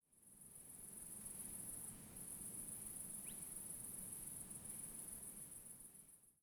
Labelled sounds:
Spotted Crake (Porzana porzana)
- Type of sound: nocturnal flight call
- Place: Gmina Narewka (near Siemianówka), Powiat hajnowski, Podlaskie, Poland
- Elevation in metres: 150
- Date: 2021-07-19 22:00